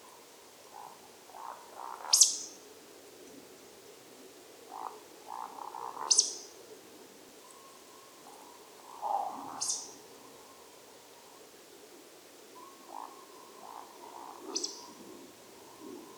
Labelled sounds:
Eurasian Woodcock (Scolopax rusticola)
- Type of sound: flight call, song
- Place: Włodawa (near Wlodawa), włodawski, lubelskie, Poland
- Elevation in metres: 170
- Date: 2019-03-20 09:00